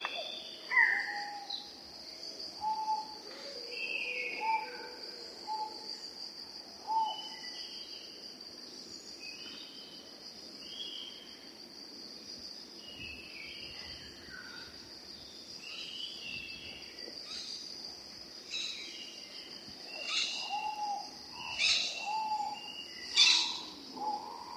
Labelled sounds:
Timor Green Pigeon (Treron psittaceus)
- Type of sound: song
- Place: Namulutu River, Lore, Lautem, East Timor
- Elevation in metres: 14
- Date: 2005-05-11 07:30
- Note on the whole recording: Very locally common; but calls sporadically